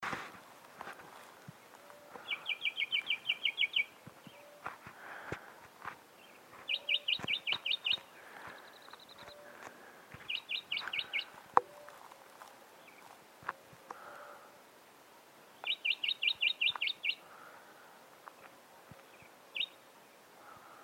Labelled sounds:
Ashy Tit (Melaniparus cinerascens)
- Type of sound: call
- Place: Cypherwater hills, Brandfort, Free State, South Africa
- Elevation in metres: 1500
- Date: 2017-09-14 08:00